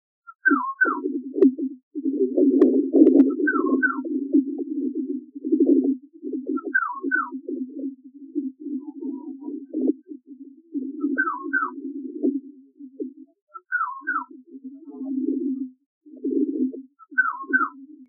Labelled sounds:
Black-hooded Oriole (Oriolus xanthornus)
- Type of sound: call
- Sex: male
- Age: adult
- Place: Mangalajodi, Khordha, Odisha, India
- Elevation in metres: 0
- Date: 2022-04-07 11:51
- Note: Some faint human voices can be heard at the beginning of the recording